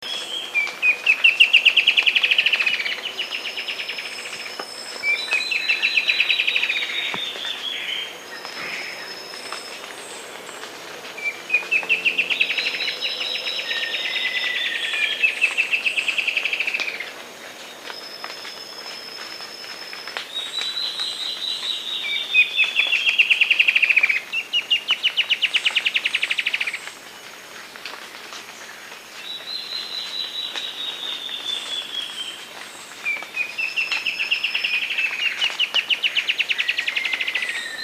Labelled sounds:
Pygmy Antwren (Myrmotherula brachyura)
- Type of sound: song
- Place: Serra dos Carajás, PA, Brazil
- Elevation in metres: 700
- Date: 2009-02-13